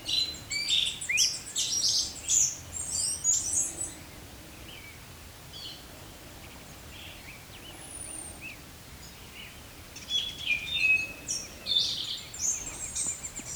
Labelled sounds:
Andean Slaty Thrush (Turdus nigriceps)
- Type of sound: song